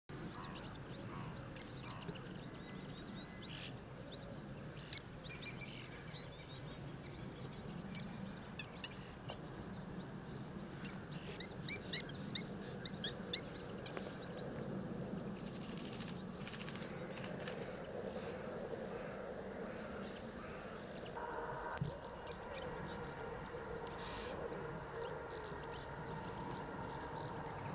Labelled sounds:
European Green Woodpecker (Picus viridis)
- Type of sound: flight call
- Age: juvenile
- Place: Sandwich Bay, Kent, England, United Kingdom
- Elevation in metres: 0
- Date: 2015-08-10 07:00
- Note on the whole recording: Adult and juvenile squeaking calls